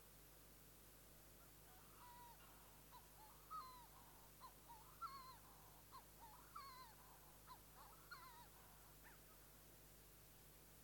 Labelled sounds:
Manx Shearwater (Puffinus puffinus)
- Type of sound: nocturnal flight call
- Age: adult
- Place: Kinloch, Isle of Rum, Scotland, United Kingdom
- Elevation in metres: 10
- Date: 2021-04-14 22:40